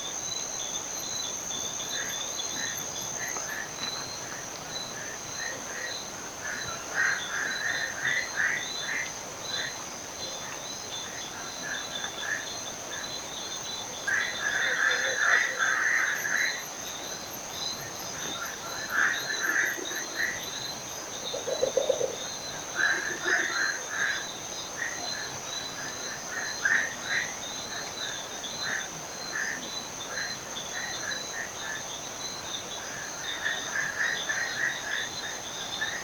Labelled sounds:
Band-bellied Owl (Pulsatrix melanota)